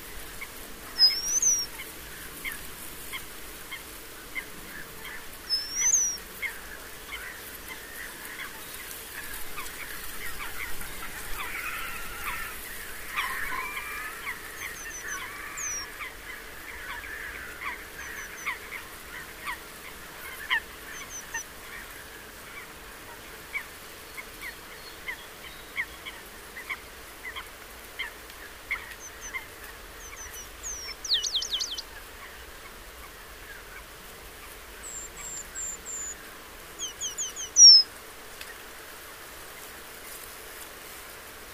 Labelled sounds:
Eurasian Penduline Tit (Remiz pendulinus)
- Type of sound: song